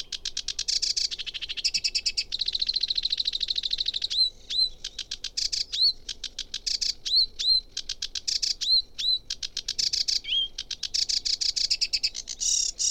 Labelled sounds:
Sedge Warbler (Acrocephalus schoenobaenus)
- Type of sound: song